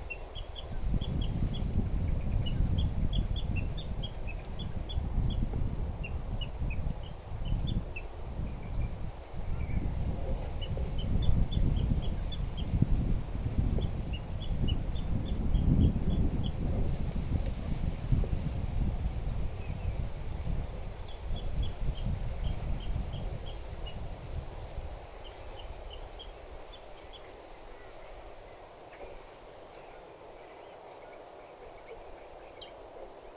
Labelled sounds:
Water Rail (Rallus aquaticus)
- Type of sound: call